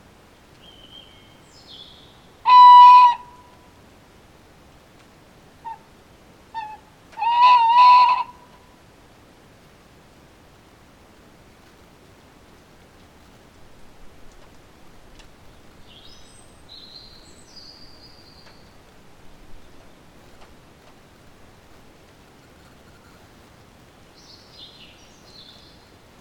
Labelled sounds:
Tawny Owl (Strix aluco)
- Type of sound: song
- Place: Great Britain (near London), Greater London, England, United Kingdom
- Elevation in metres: 70
- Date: 2021-03-03 03:34